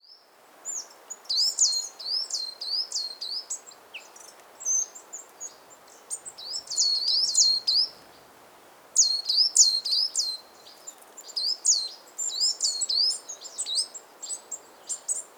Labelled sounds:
Coal Tit (Periparus ater)
- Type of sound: call, song
- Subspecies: vieirae
- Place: Sierra Norte (near Rascafría), Madrid, Comunidad de Madrid, Spain
- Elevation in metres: 1600
- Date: 2016-08-20 12:30
- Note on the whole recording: A small group (3-4 birds) apparently seeing a human being for the very first time... High-pass filtered (1500Hz, 6dB)